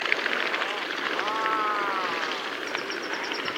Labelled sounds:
Atlantic Puffin (Fratercula arctica)
- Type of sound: song
- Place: Hornøya, Vardø, Finnmark, Norway
- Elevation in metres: 0
- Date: 2012-06-25 04:00
- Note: H4n & Telinga Pro-x stereo, singing at sea